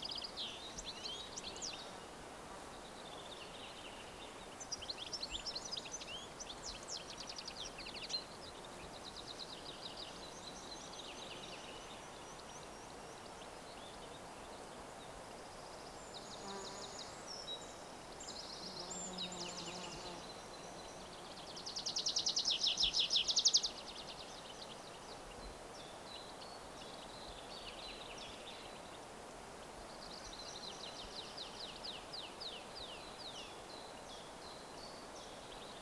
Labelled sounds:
Tree Pipit (Anthus trivialis)
- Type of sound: song